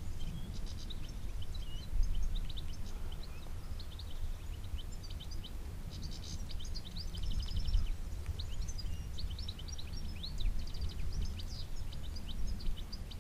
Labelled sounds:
European Goldfinch (Carduelis carduelis)